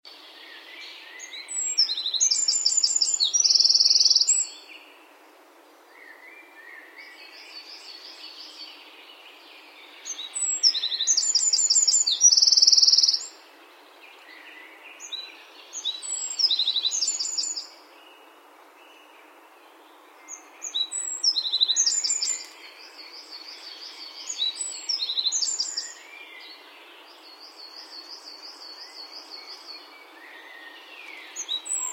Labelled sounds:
Eurasian Wren (Troglodytes troglodytes)
- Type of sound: song
- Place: Northaw, Herts, United Kingdom
- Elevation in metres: 50
- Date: 2010-04-01